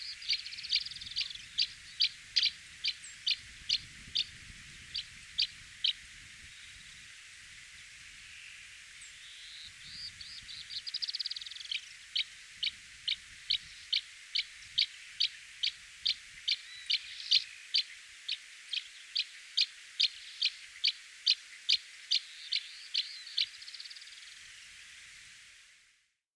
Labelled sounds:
Jalca Tapaculo (Scytalopus frankeae)
- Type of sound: song